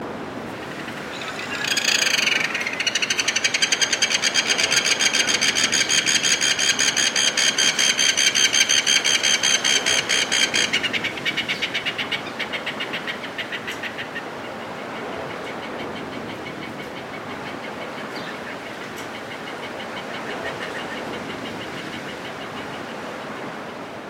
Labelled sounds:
Red-billed Tropicbird (Phaethon aethereus)
- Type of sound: call
- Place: Raso, Cape Verde
- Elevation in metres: 30
- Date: 2013-03-13 06:00